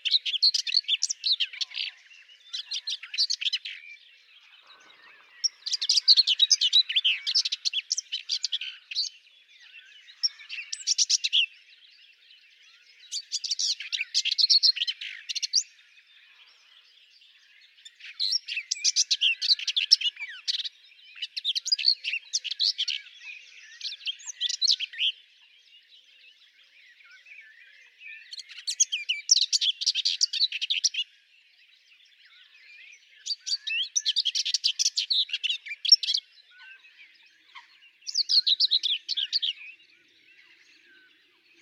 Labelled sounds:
Common Whitethroat (Curruca communis)
- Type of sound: song